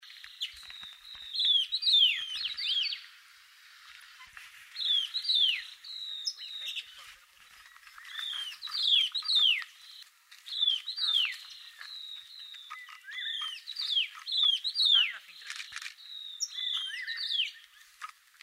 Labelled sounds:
Bhutan Laughingthrush (Trochalopteron imbricatum)
- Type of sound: song
- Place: En route bomdila, India
- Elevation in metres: 1700
- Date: 2017-04-25 17:10
- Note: two individuals exchanging calls